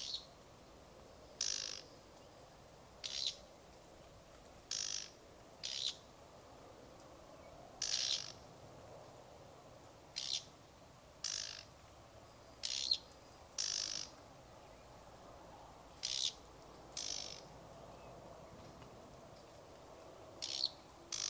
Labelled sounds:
Blyth's Reed Warbler (Acrocephalus dumetorum)
- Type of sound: alarm call